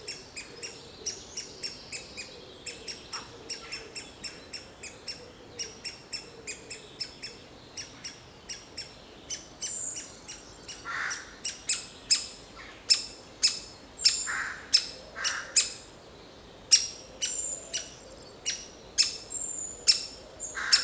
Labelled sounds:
Great Spotted Woodpecker (Dendrocopos major)